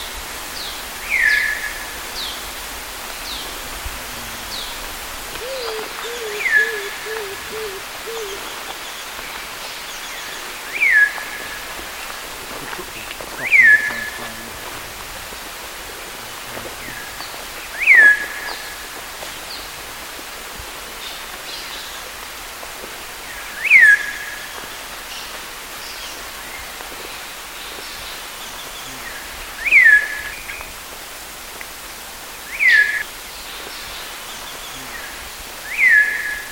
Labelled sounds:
Wetar Oriole (Oriolus finschi)
- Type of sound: song
- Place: Wetar Island, Indonesia
- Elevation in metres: 190
- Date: 2014-10-12 10:30
- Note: This taxa considered a separate species, Wetar Oriole